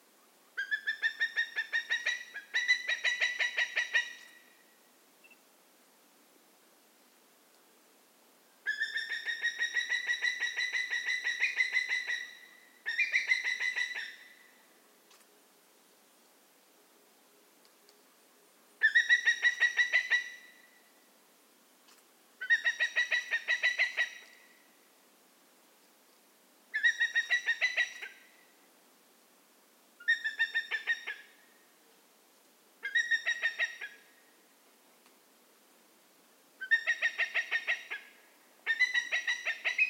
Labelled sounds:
Crowned Eagle (Stephanoaetus coronatus)
- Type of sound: call
- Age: juvenile
- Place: Dibililo camp, daily trips from camp, Mafwemiro forest, Mpwapwa, Dodoma Region, Tanzania
- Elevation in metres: 2040
- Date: 2019-06-03 17:12